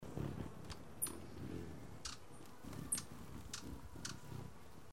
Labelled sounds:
Rufous-tailed Hummingbird (Amazilia tzacatl)
- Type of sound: call
- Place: Paz de las Aves, Pichincha, Ecuador
- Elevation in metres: 1900
- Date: 2010-02-12 11:45
- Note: Natural call from probable female at feeding station